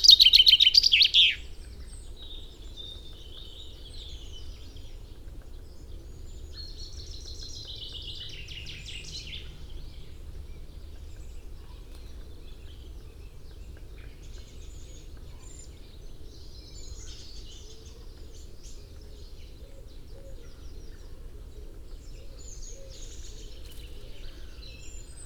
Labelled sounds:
Common Chaffinch (Fringilla coelebs)
- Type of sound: song